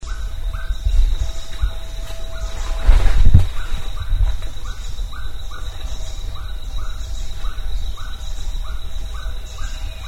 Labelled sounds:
Blackish Tapaculo (Scytalopus latrans)
- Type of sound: song
- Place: San Bernardo (Cundinamarca), Colombia
- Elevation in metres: 2500
- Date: 2008-08-03 06:00